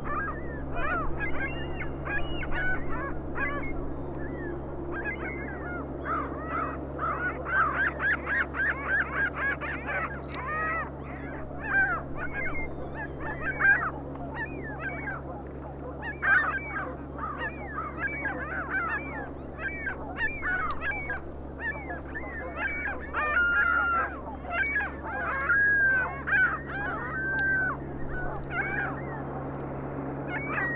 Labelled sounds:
Ring-billed Gull (Larus delawarensis)
- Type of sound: call